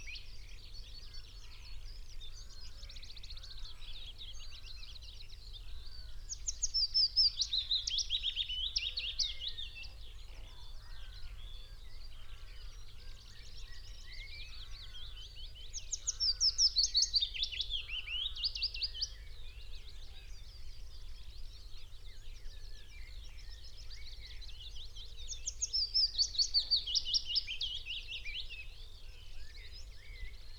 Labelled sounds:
Willow Warbler (Phylloscopus trochilus)
- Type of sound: song